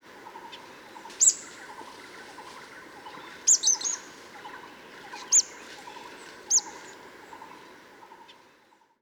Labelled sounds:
Thick-billed Flowerpecker (Dicaeum agile)
- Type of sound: call
- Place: Cat Tien National Park, Cochinchina, Vietnam
- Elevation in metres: 70
- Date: 2013-01-09 09:27